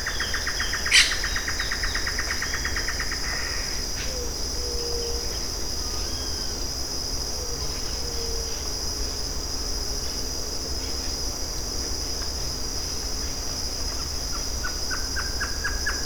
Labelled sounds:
Great Antshrike (Taraba major)
- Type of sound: song